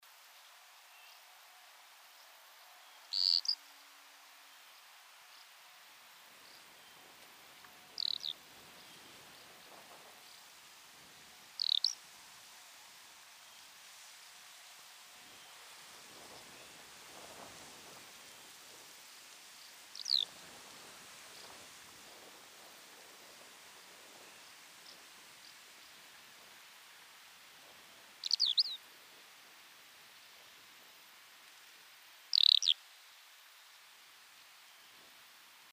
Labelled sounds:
Eurasian Skylark (Alauda arvensis)
- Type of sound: subsong
- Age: adult
- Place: Brandenburg, Döberitzer Heide, E, Germany
- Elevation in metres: 40
- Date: 2022-07-22 11:08
- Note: Sounds uttered from ground